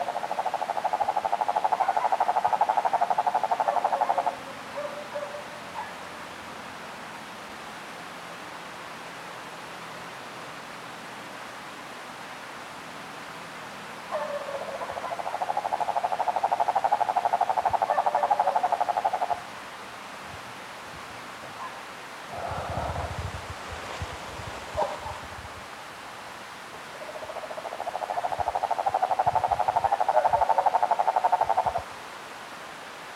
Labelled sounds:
Long-tufted Screech Owl (Megascops sanctaecatarinae)
- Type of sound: song